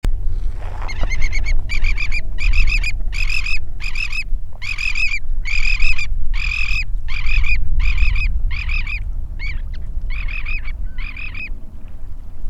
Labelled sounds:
Willet (Tringa semipalmata)
- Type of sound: alarm call
- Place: Mecca, Riverside County, California, United States
- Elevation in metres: -70
- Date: 2020-01-01 11:30